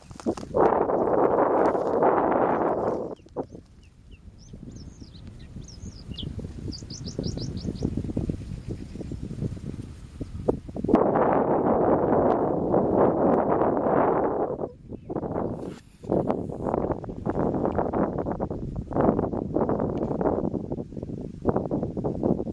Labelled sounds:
Bluethroat (Luscinia svecica)
- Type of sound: song